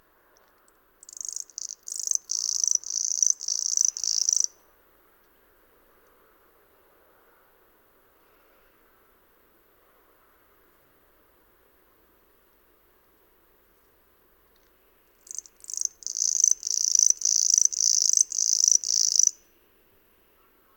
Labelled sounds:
River Warbler (Locustella fluviatilis)
- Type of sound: song
- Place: Håbo Municipality, Uppsala län, Sweden
- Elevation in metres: 0
- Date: 2019-07-21 08:00
- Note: Recording was not significally modified. A high pass filter at 300Hz (-6dB for <300Hz) was used to decrease noice from traffic